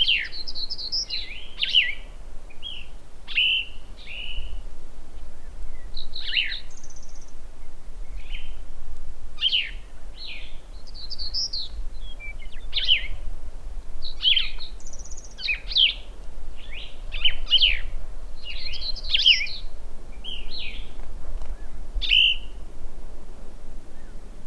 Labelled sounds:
Plumbeous Vireo (Vireo plumbeus)
- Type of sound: song